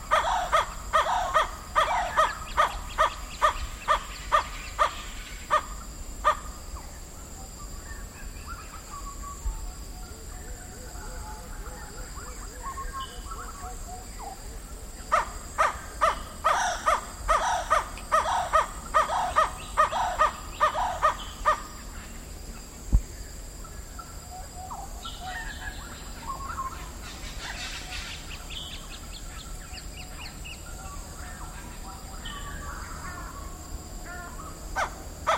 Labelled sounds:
Spangled Kookaburra (Dacelo tyro)